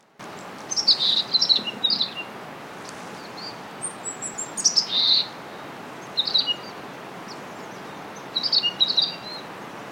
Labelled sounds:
Mountain Chickadee (Poecile gambeli)
- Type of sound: call
- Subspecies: inyoensis
- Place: Mammoth Lakes Pack Station, Mono County, California, United States
- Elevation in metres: 2700
- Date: 2017-09-17 08:00